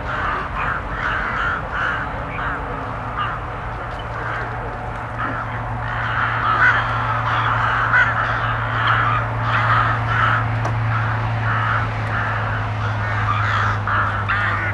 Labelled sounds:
Rook (Corvus frugilegus)
- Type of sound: call